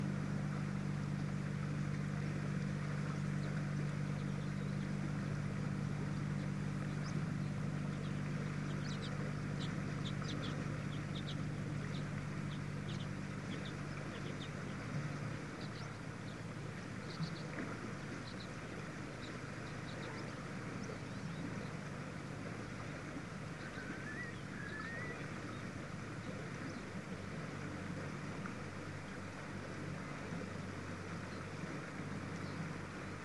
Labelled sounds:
Lesser Redpoll (Acanthis cabaret)
- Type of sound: flight call
- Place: Derrynafinnia, County Cork, Ireland
- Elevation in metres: 0
- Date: 2022-10-01 07:30